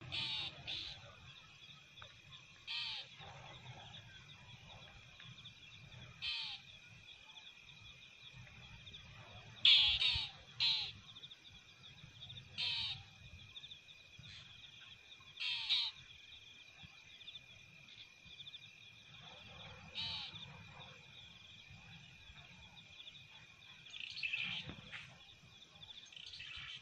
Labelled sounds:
Long-tailed Fiscal (Lanius cabanisi)
- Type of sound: call
- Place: Mandegee farm, oloitoktok, Kenya
- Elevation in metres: 1500
- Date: 2020-10-08 18:44
- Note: several birds in a roosting site but only two calling